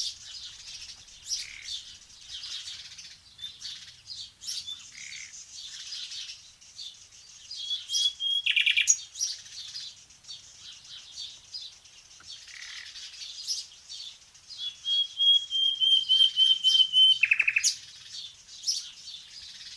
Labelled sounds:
House Sparrow (Passer domesticus)